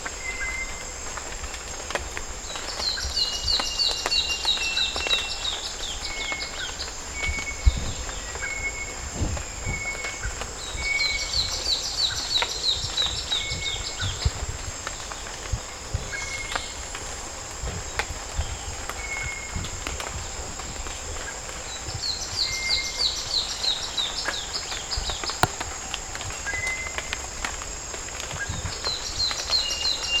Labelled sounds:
Spot-backed Antbird (Hylophylax naevius)
- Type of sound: song
- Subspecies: ochraceus
- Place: Pacajá, Pará, Brazil
- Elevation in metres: 180
- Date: 2018-01-17 06:00